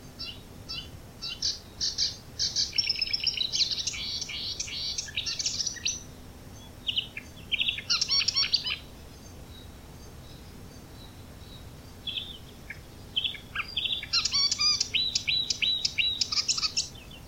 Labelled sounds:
Marsh Warbler (Acrocephalus palustris)
- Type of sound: song